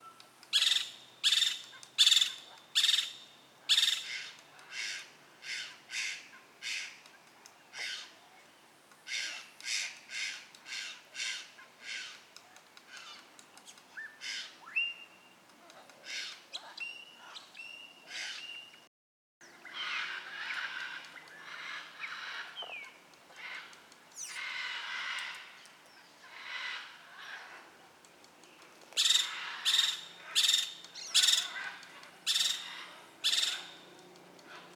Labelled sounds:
Hoffmann's Woodpecker (Melanerpes hoffmannii)
- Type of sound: call
- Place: Cerro Lodge, Provincia de Puntarenas, Costa Rica
- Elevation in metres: 60
- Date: 2018-03-09 17:30